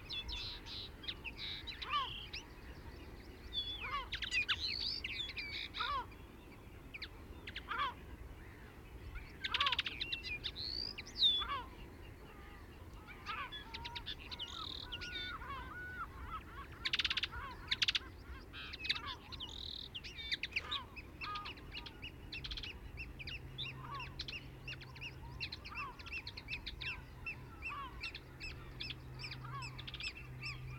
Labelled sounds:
Common Linnet (Linaria cannabina)